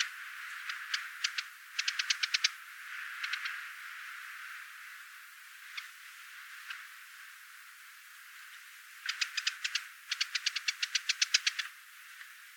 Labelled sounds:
Sardinian Warbler (Curruca melanocephala)
- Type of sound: alarm call